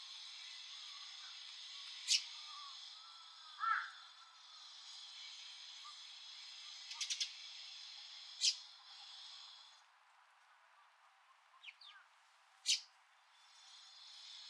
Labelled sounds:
Eurasian Tree Sparrow (Passer montanus)